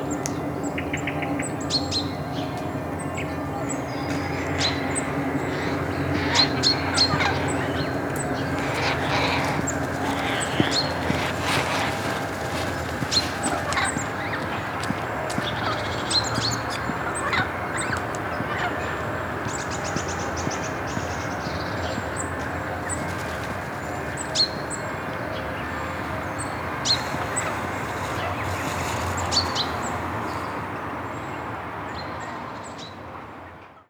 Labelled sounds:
Yellow-headed Amazon (Amazona oratrix)
- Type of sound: call